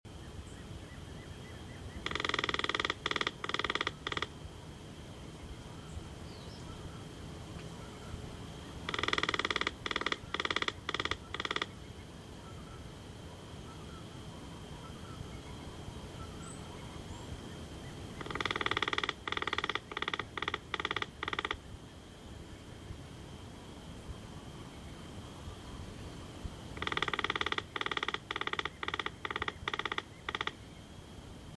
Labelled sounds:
Scaled Piculet (Picumnus squamulatus)
- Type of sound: drumming
- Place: Embalse de Camatagua, Aragua, Venezuela
- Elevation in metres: 280
- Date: 1985-06-15